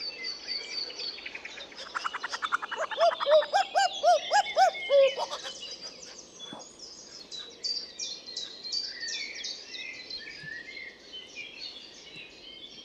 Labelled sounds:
Common Cuckoo (Cuculus canorus)
- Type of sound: call, flight call
- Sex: female, male
- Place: Dampierre-en-Yvelines, Yvelines, Île-de-France, France
- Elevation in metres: 100
- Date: 2020-05-14 05:30